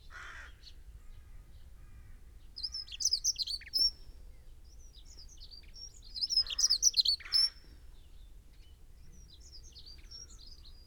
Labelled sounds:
Dunnock (Prunella modularis)
- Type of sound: call
- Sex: male
- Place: Ryedale District (near Helperthorpe), North Yorkshire, England, United Kingdom
- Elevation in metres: 80
- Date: 2014-03-11 7:10